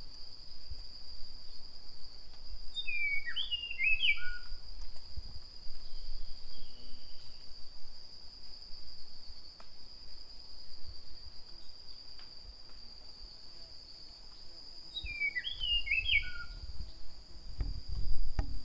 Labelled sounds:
Sooty-headed Wren (Pheugopedius spadix)
- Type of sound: song